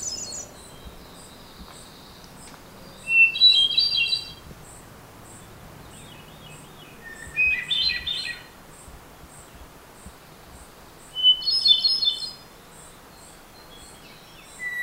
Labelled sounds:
Hermit Thrush (Catharus guttatus)
- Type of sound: song